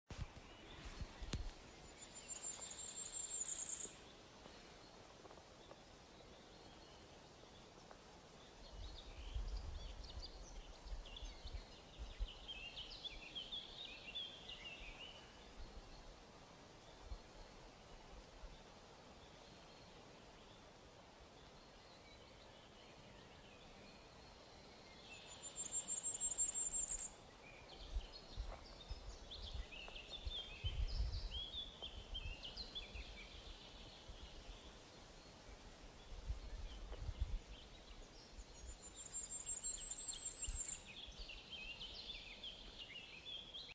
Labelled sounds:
Common Firecrest (Regulus ignicapilla)
- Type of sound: song
- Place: Carlsnäs, Värnamo, Småland, Sweden
- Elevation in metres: 190
- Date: 2022-06-02 09:30